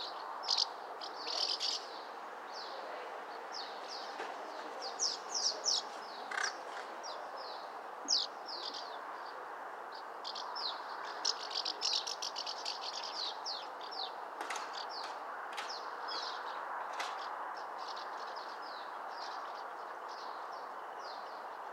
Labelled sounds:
Common House Martin (Delichon urbicum)
- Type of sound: flight call